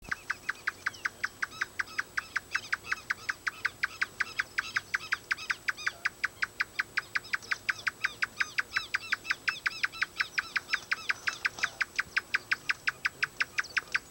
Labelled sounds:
Marsh Tapaculo (Scytalopus iraiensis)
- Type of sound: song
- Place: Banhado do Maçarico - Rio Grande, Rio Grande do Sul, Brazil
- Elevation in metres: 0
- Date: 2008-08-29 18:25